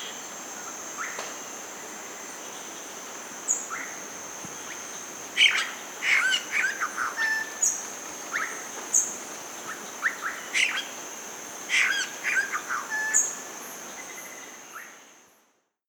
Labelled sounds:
Yellow-rumped Cacique (Cacicus cela)
- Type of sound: song